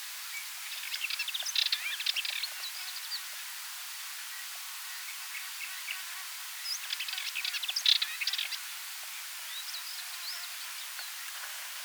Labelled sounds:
Sardinian Warbler (Curruca melanocephala)
- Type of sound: song, subsong
- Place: Saintes-Maries-de-la-Mer, Bouches-du-Rhône, Provence-Alpes-Côte d'Azur, France
- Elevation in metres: 0
- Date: 2017-05-26 19:00